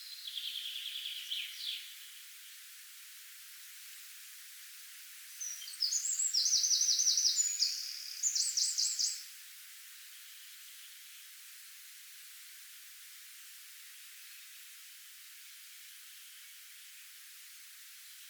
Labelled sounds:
Eurasian Wren (Troglodytes troglodytes)
- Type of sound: song